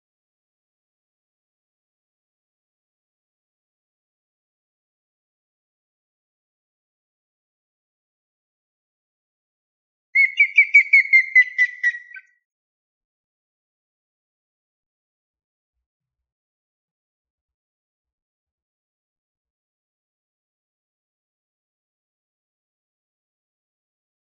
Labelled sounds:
Grey-headed Woodpecker (Picus canus)
- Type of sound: song